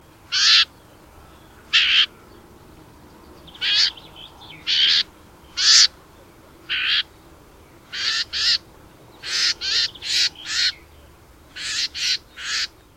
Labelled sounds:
Common Whitethroat (Curruca communis)
- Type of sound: alarm call
- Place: Mietoistenlahti, Mynämäki, Southwest Finland, Finland
- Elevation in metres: 0
- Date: 2011-06-29 07:00